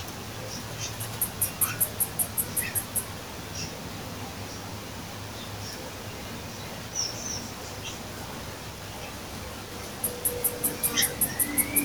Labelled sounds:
Red Wattlebird (Anthochaera carunculata)
- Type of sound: call
- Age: juvenile
- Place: Faulconbridge, Blue Mountains City Council, New South Wales, Australia
- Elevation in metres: 480
- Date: 2018-12-08 14:55
- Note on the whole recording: This recently fledged bird has grown up in this location with its parents. Normalized. Two can be heard